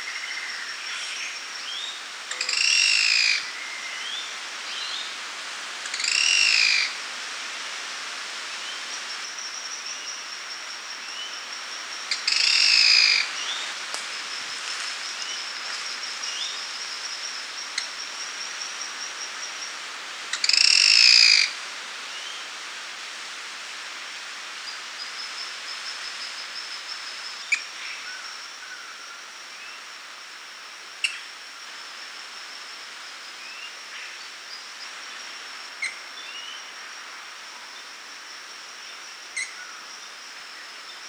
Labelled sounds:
Snethlage's Tody-Tyrant (Hemitriccus minor)